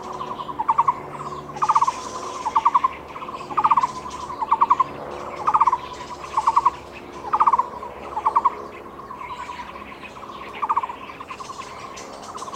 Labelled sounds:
Taiwan Barbet (Psilopogon nuchalis)
- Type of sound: song